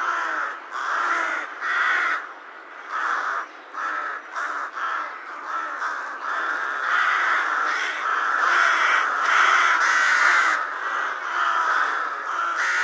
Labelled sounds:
Rook (Corvus frugilegus)
- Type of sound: call